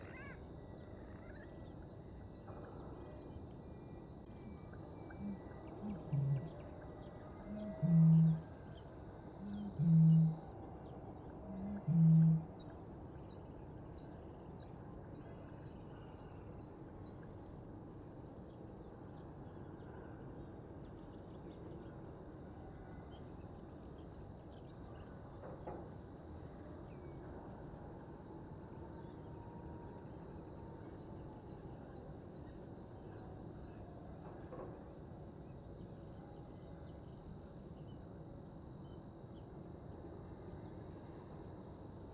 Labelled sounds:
Eurasian Bittern (Botaurus stellaris)
- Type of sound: song
- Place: Observatoire de la Réserve Naturelle de l'Estuaire de la Seine (near Gonfreville-l'Orcher), Seine-Maritime, Normandie, France
- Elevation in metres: 10
- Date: 2022-04-25 21:47